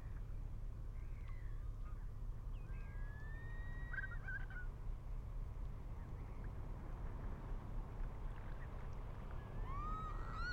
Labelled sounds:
Eurasian Whimbrel (Numenius phaeopus)
- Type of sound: call